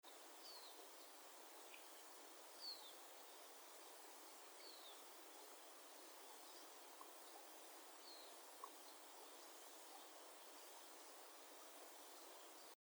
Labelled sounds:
Eurasian Siskin (Spinus spinus)
- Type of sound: call
- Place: Bobingen / Schwettinger -in Bayern, Germany
- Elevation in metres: 516
- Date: 2018-11-09